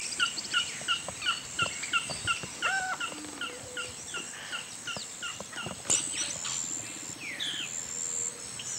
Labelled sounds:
Paint-billed Crake (Neocrex erythrops)
- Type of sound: song
- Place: Tucupita area, Delta Amac 20 -, Venezuela
- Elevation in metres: 60
- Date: 2003-08-02 17:00